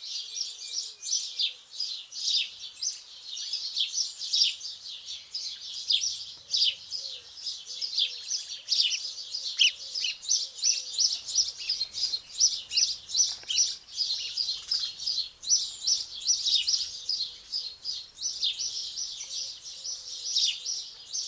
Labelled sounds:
House Sparrow (Passer domesticus)